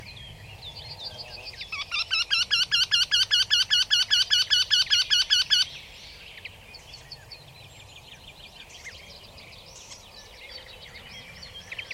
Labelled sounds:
Red-backed Shrike (Lanius collurio)
- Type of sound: alarm call, call, imitation, song, mimicry/imitation
- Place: Trögden, Uppsala län, Sweden
- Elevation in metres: 10
- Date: 2019-05-27 06:09